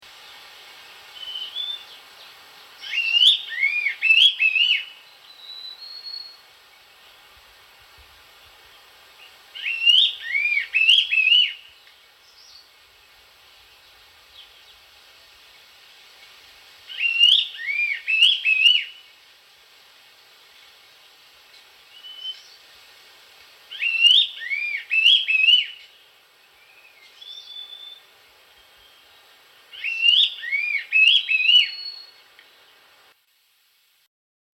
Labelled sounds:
Vietnamese Cutia (Cutia legalleni)
- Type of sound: song
- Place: Mount Lang Bian, Vietnam
- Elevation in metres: 2500